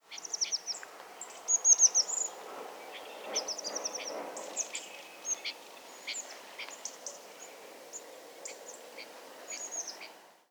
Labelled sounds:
Eurasian Blue Tit (Cyanistes caeruleus)
- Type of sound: call, flight call
- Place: Olba, Silifke, Mersin, Turkey
- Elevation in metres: 1000
- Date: 2020-12-22 09:05